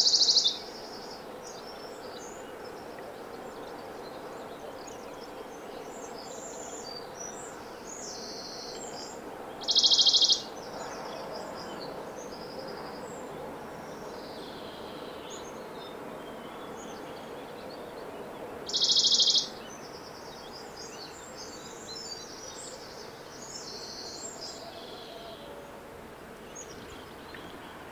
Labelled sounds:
Western Bonelli's Warbler (Phylloscopus bonelli)